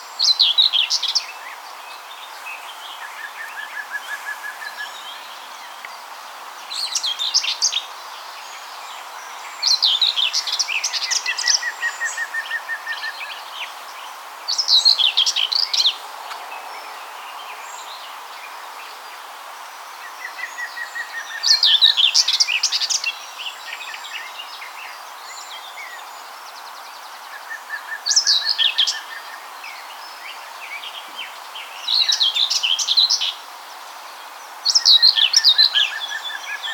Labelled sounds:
Common Whitethroat (Curruca communis)
- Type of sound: song